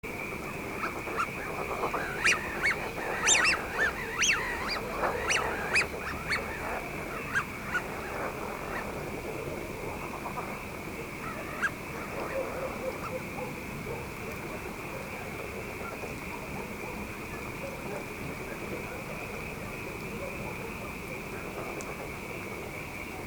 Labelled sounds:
Eurasian Wigeon (Mareca penelope)
- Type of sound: call
- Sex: female, male
- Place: Sibirtsevo, Chernigovskiy rayon, Primorskiy kray, Russian Federation
- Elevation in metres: 70
- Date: 2015-05-04 21:30